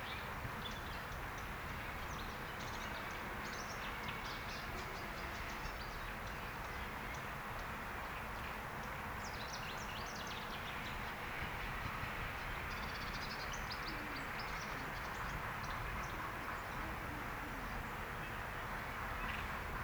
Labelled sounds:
Marsh Warbler (Acrocephalus palustris)